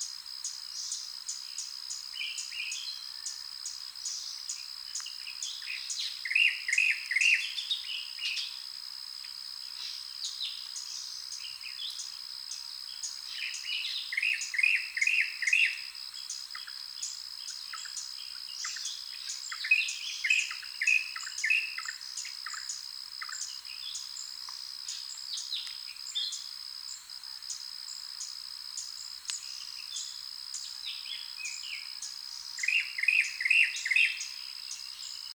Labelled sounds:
Greater Racket-tailed Drongo (Dicrurus paradiseus)
- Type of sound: song
- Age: adult
- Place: Terra Rosa, Chorao Island, North Goa, Goa, India
- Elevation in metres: 10
- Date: 2017-12-09 07:30
- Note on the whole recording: Unknown call captured in a recording. According Sreekumar Chirukandoth's proposal "Greater racket-tailed drongo? Pale billed flowerpeckers can be heard too"